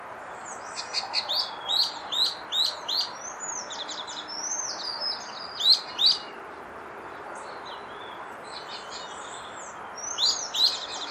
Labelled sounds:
Ochre-cheeked Spinetail (Synallaxis scutata)
- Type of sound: call
- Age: adult
- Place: Parque Estadual Altamiro de Moura Pacheco, Goianápolis, Goiás, Brazil
- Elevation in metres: 800
- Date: 2022-08-19 6:34